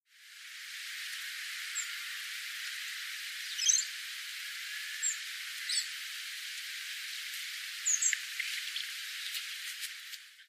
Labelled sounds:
European Robin (Erithacus rubecula)
- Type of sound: call
- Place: Baarlo, Peel en Maas, Limburg, Netherlands
- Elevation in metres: 10
- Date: 2016-11-05 10:00